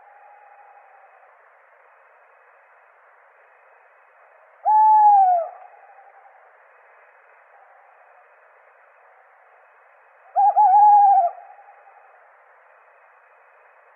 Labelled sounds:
Tawny Owl (Strix aluco)
- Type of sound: call